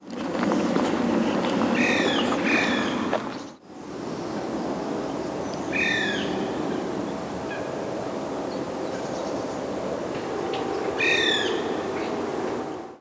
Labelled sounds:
Alexandrine Parakeet (Psittacula eupatria)
- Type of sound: call
- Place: Amsterdam, Amsterdam, Noord-Holland, Netherlands
- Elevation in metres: 0
- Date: 2020-08-08 10:00